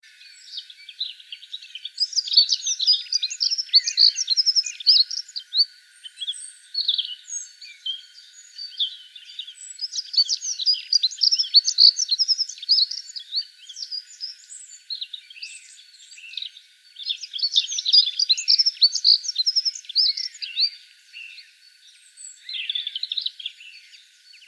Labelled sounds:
Dunnock (Prunella modularis)
- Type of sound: song
- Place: Augsburg, Siebentischwald, Alte Schiessheide, Germany
- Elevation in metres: 500
- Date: 2013-03-22 08:00
- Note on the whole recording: In mixed forest at a little heath